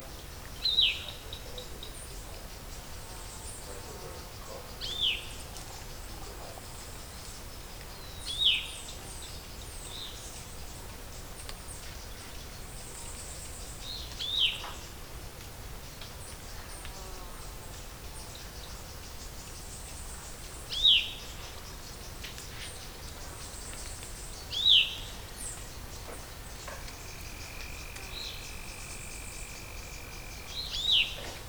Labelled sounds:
Bicknell's Thrush (Catharus bicknelli)
- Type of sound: call
- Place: Zapoten, Dominican Republic
- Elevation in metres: 2000
- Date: 2013-11-02 08:12
- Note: Recorded in a broadleaf forest in the Sierra de Bahoruco near the border with Haiti. Natural vocalizations. Equipment: Olympus LS-10 equipped with a Sennheiser MKE-400 short shotgun microphone. Modifications to the file: cropped at both ends and amplified by a factor of two